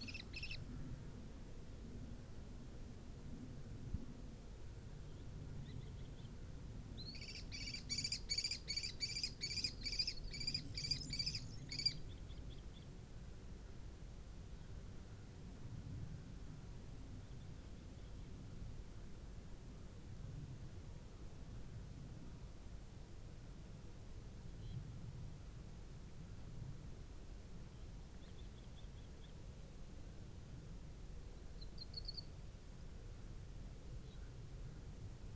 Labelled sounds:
Common Kestrel (Falco tinnunculus)
- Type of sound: call